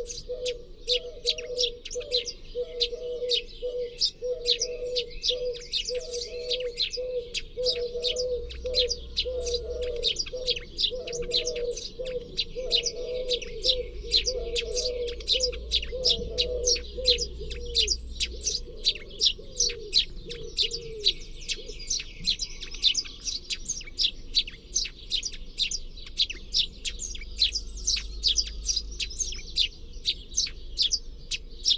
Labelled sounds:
Eurasian Tree Sparrow (Passer montanus)
- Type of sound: call